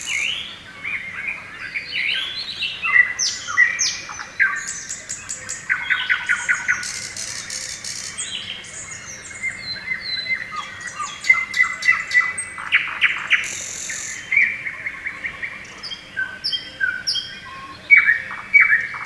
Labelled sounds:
Thrush Nightingale (Luscinia luscinia)
- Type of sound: song